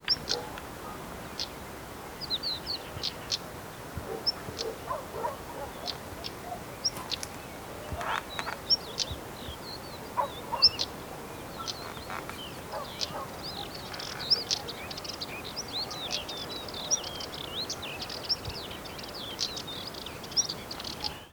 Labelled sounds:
European Stonechat (Saxicola rubicola)
- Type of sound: call
- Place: Cabanas de Tavira (near Cabanas), Tavira, Faro, Portugal
- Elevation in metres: 0
- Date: 2020-04-22 20:10